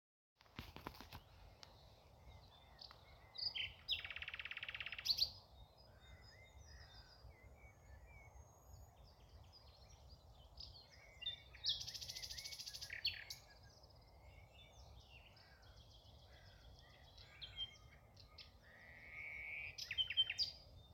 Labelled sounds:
Common Nightingale (Luscinia megarhynchos)
- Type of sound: song
- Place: Great Britain, West Sussex, England, United Kingdom
- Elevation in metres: 20
- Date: 2021-04-21 06:40
- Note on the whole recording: Three birds singing at one another